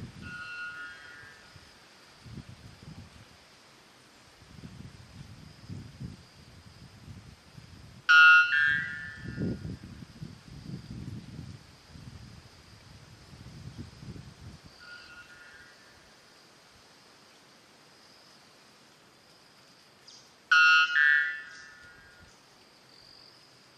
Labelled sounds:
White Bellbird (Procnias albus)
- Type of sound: song